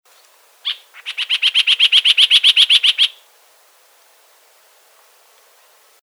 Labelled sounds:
Reunion Cuckooshrike (Lalage newtoni)
- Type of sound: call
- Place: La Roche Ecrite Nature Reserve, Réunion, France
- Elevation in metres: 1500
- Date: 2012-11-23